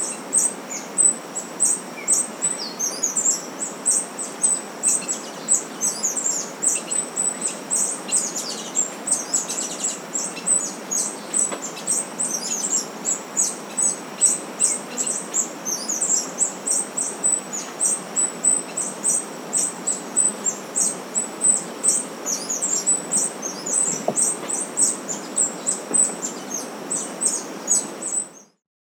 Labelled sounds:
Stripe-throated Hermit (Phaethornis striigularis)
- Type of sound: song